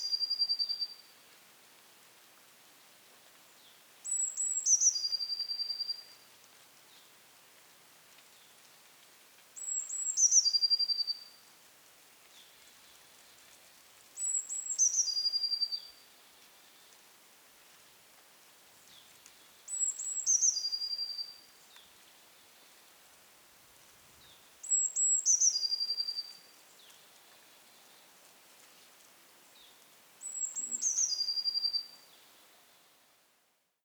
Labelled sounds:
Eurasian Blue Tit (Cyanistes caeruleus)
- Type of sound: song